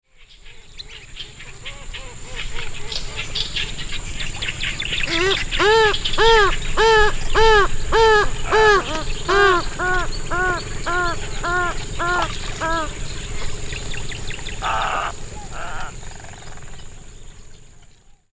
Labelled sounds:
Philippine Swamphen (Porphyrio pulverulentus)
- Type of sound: call
- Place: Candaba Marshes, Luzon, Philippines
- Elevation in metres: 50